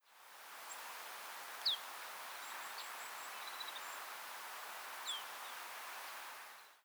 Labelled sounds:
Snow Bunting (Plectrophenax nivalis)
- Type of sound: flight call
- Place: Kalana, Hiiumaa vald, Hiiu maakond, Estonia
- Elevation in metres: 10
- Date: 2021-10-24 08:00